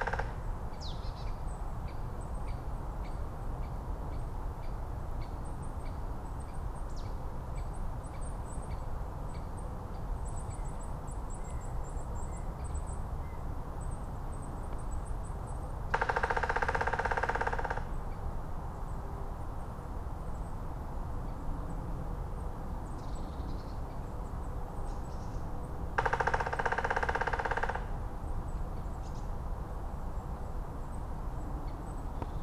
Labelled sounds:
Black Woodpecker (Dryocopus martius)
- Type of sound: drumming